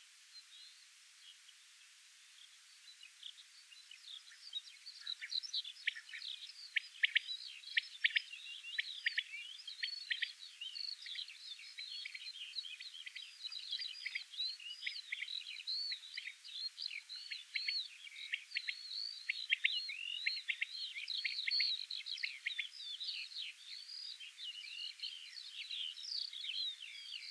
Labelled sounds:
Common Quail (Coturnix coturnix)